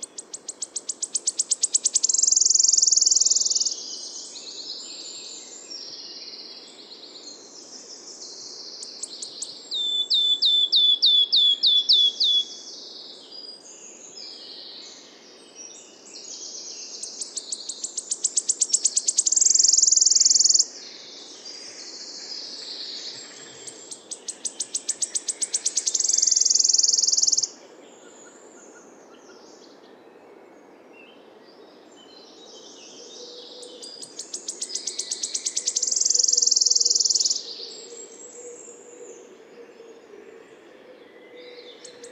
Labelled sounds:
Wood Warbler (Phylloscopus sibilatrix)
- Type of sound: song